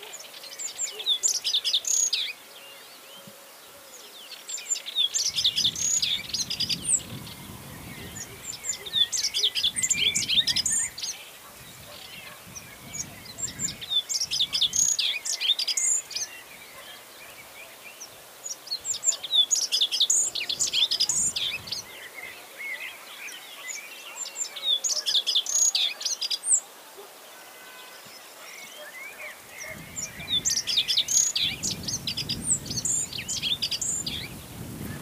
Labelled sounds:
Rock Bunting (Emberiza cia)
- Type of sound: song